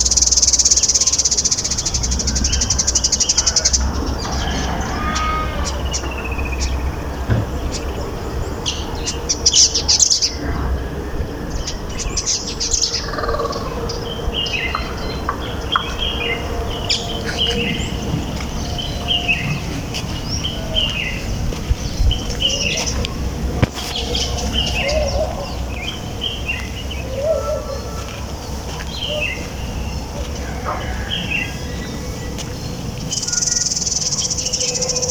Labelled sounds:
Village Indigobird (Vidua chalybeata)